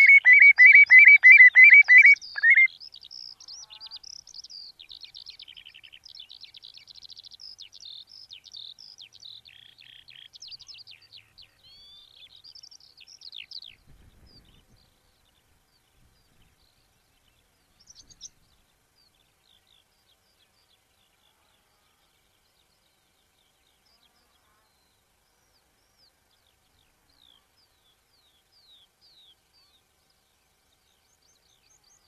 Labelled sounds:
Common Redshank (Tringa totanus)